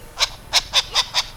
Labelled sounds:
Wattled Jacana (Jacana jacana)
- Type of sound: call
- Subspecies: hypomelaena
- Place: Mariato District (near La Loma), Provincia de Veraguas, Panama
- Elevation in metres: 20
- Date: 2015-07-27 10:30